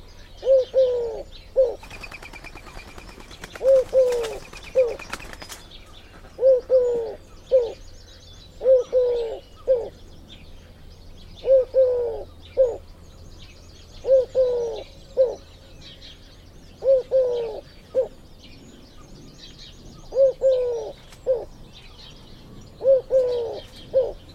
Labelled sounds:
Eurasian Collared Dove (Streptopelia decaocto)
- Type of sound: song